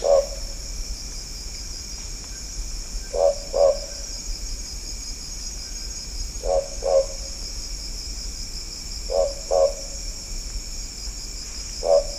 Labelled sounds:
Australian Boobook (Ninox boobook)
- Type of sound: song